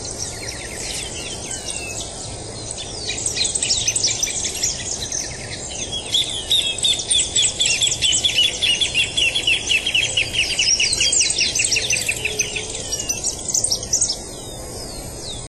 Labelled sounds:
Greater Thornbird (Phacellodomus ruber)
- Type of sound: song
- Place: Artigas -Colonia Palma, Uruguay
- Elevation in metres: 40
- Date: 2017-01-27 11:00